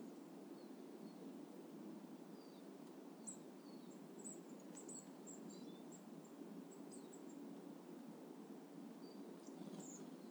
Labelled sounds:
Marsh Tit (Poecile palustris)
- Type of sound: call